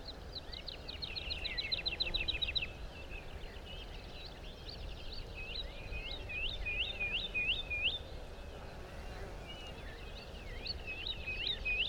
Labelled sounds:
Woodlark (Lullula arborea)
- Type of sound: song